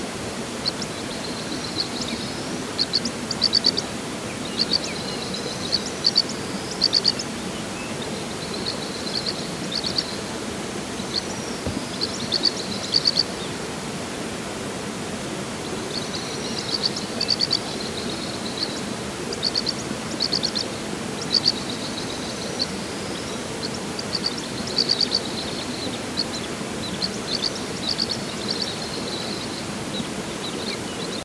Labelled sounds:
Scale-throated Earthcreeper (Upucerthia dumetaria)
- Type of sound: dawnsong